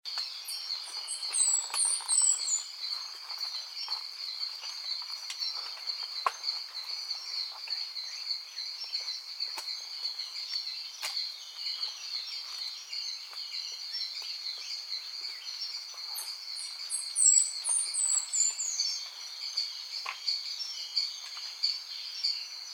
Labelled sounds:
Madagascar Yellowbrow (Crossleyia xanthophrys)
- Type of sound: call, song
- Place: Vohiparara trail, Ranomafana NP, Fianarantsoa Prov., Madagascar
- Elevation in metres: 1200
- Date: 2007-11-21 17:30